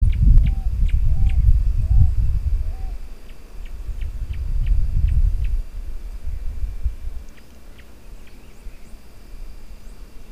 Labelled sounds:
Ruby-topaz Hummingbird (Chrysolampis mosquitus)
- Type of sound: call
- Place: Apodi, Rio Grande do Norte, Brazil
- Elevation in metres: 130
- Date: 2020-05-24 10:33